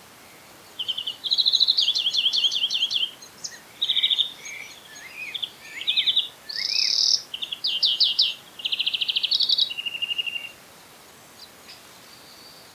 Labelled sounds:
European Greenfinch (Chloris chloris)
- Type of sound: song